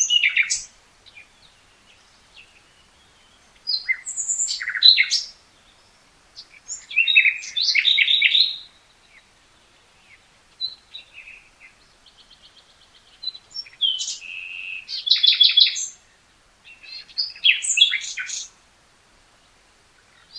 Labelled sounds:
Common Nightingale (Luscinia megarhynchos)
- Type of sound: song